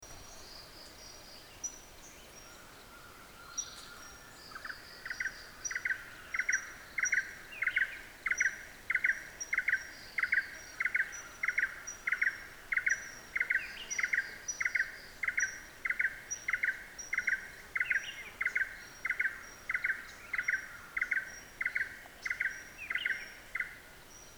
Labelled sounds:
Blue-eared Barbet (Psilopogon duvaucelii)
- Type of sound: song
- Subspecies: cyanotis
- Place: Prey Srorng Community Forest, Oddar Meanchey Province, Cambodia
- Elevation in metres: 60
- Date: 2010-11-17 09:15